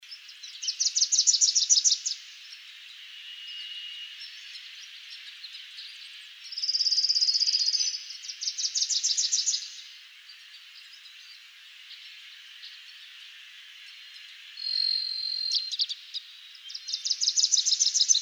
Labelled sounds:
Wilson's Warbler (Cardellina pusilla)
- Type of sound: song
- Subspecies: pileolata
- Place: Fish Creek, near Hyder, Alaska, United States
- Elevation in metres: 200
- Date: 2014-06-23 15:27